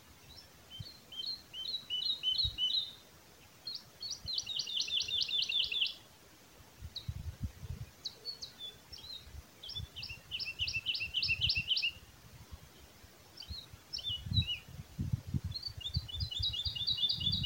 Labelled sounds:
Woodlark (Lullula arborea)
- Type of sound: song